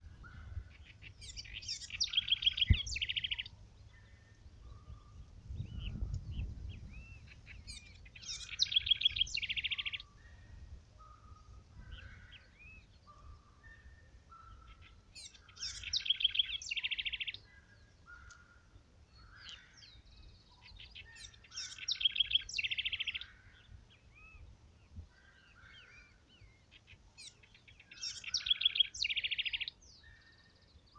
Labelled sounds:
House Wren (Troglodytes aedon)
- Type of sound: song
- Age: adult
- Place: Colón, Departamento Colón, Entre Ríos, Argentina
- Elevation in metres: 10
- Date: 2018-10-07 09:00